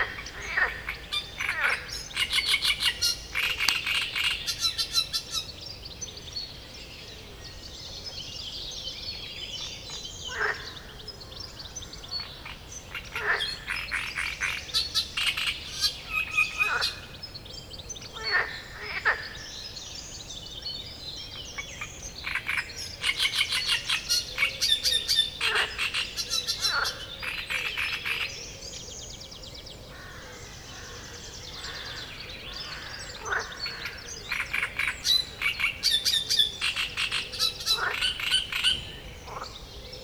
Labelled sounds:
Great Reed Warbler (Acrocephalus arundinaceus)
- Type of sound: song